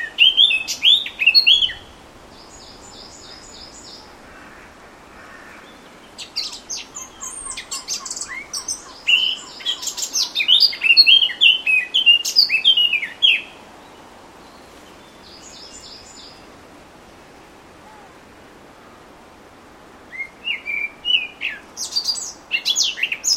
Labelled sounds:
Eurasian Blackcap (Sylvia atricapilla)
- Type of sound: song